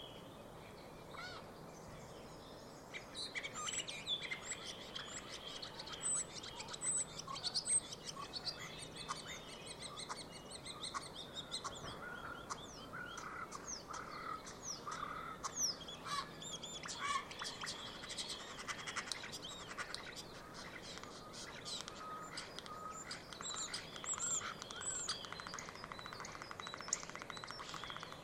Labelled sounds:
Common Starling (Sturnus vulgaris)
- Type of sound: song